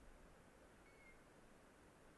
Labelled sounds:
European Golden Plover (Pluvialis apricaria)
- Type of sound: nocturnal flight call
- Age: adult
- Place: Kinloch, Isle of Rum, Scotland, United Kingdom
- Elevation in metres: 10
- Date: 2021-04-01 02:52